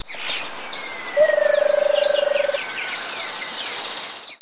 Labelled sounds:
Red-headed Barbet (Eubucco bourcierii)
- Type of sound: song
- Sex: male
- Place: Memorias del Bosque, Alejandría, Antioquia, Colombia
- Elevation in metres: 1700
- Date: 2020-04-04 08:10